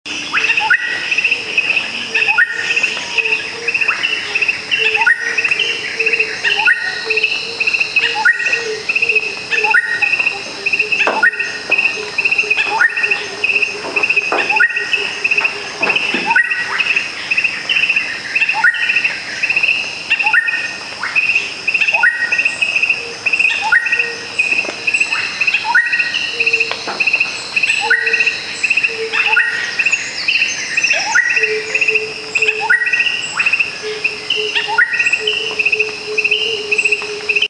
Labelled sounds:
Black-winged Oriole (Oriolus nigripennis)
- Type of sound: song
- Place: Obudu Cattle Ranch Nature Reserve, Cross River., Nigeria
- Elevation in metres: 1600
- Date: 2015-04-11 09:00